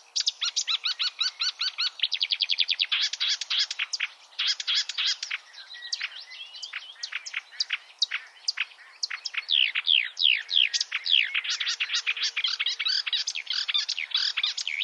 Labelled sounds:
Marsh Warbler (Acrocephalus palustris)
- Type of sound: song